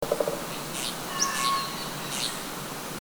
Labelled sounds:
Masked Tityra (Tityra semifasciata)
- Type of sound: call
- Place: Purus River, Boca do Acre, State of Amazonas, Brazil
- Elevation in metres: 150
- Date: 2016-05-24 08:00
- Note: FCF01766 - Fonoteca Casa da Floresta